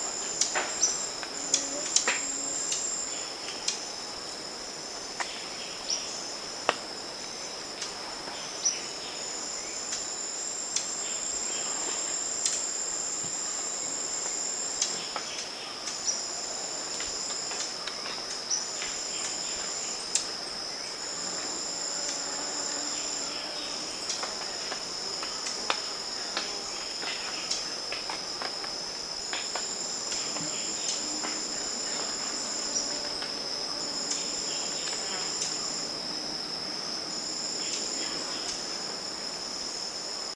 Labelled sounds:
Yellow-backed Tanager (Hemithraupis flavicollis)
- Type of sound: call